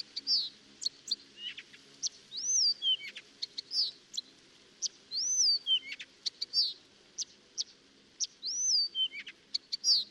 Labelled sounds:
Blyth's Reed Warbler (Acrocephalus dumetorum)
- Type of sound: song